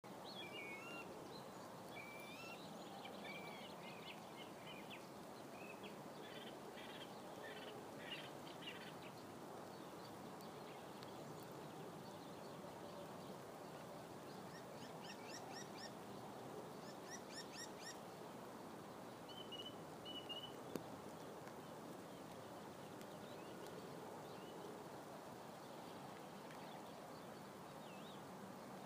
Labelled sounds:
Song Thrush (Turdus philomelos)
- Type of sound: song
- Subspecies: philomelos
- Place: Bolzano, Provincia di Bolzano - Alto Adige, Trentino-Alto Adige, Italy
- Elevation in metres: 240
- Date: 2016-04-23 10:00
- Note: 2 birds singing from the vineyards near ABD (Airport Bolzano Dolomiti)